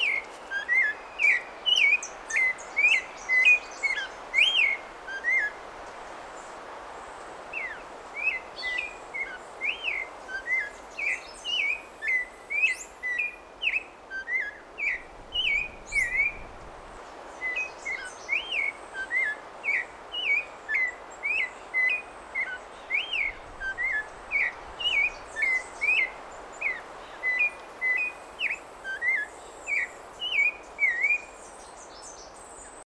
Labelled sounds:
Clay-colored Thrush (Turdus grayi)
- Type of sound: song